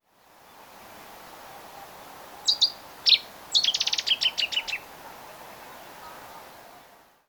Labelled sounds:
Cetti's Warbler (Cettia cetti)
- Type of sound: song
- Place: Marjal dels Moros (Sagunt), Valencia, Comunidad Valenciana, Spain
- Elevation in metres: 0
- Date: 2021-02-15 12:12
- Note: Campos abandonados con vegetación muy espesa cerca de la marjal